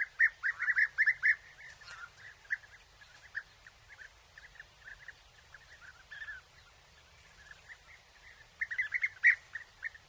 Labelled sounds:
European Bee-eater (Merops apiaster)